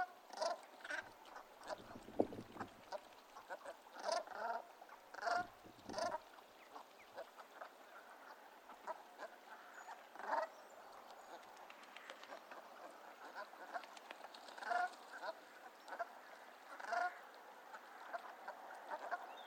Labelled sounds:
Brant Goose (Branta bernicla)
- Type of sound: call